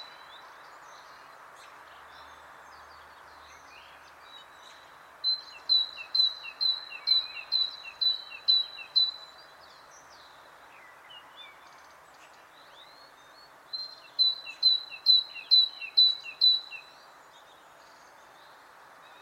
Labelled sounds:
Great Tit (Parus major)